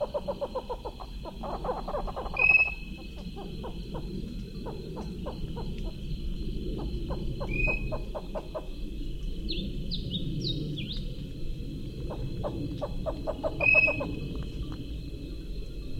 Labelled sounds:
Balsas Screech Owl (Megascops seductus)
- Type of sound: song